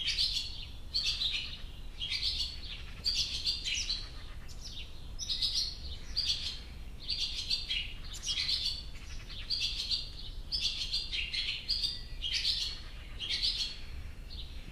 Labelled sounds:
Barn Swallow (Hirundo rustica)
- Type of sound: song